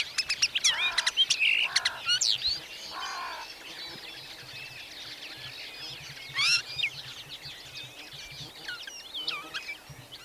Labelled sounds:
Common Linnet (Linaria cannabina)
- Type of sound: song